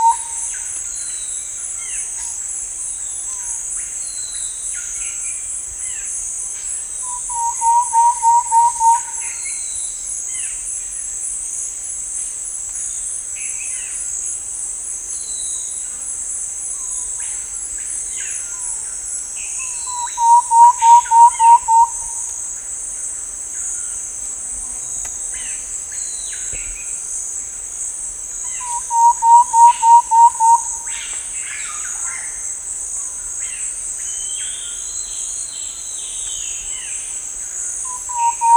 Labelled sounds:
Thrush-like Antpitta (Myrmothera campanisona)
- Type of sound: song